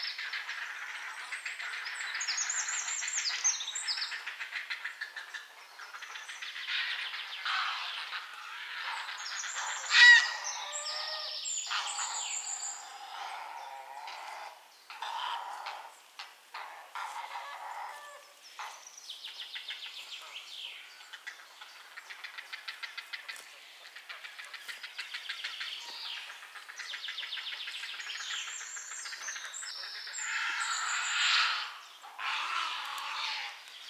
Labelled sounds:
Grey Heron (Ardea cinerea)